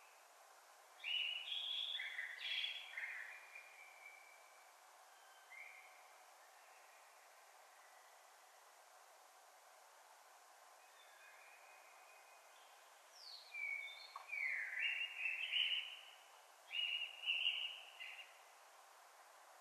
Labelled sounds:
Chinese Blackbird (Turdus mandarinus)